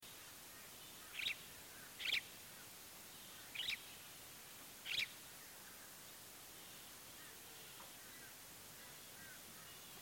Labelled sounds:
Golden-shouldered Parrot (Psephotellus chrysopterygius)